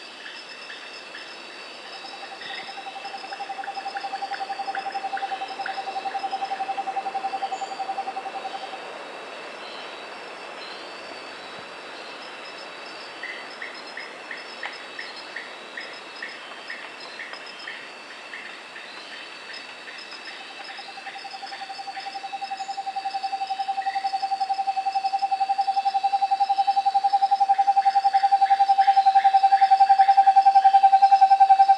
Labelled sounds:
Black-capped Screech Owl (Megascops atricapilla)
- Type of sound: song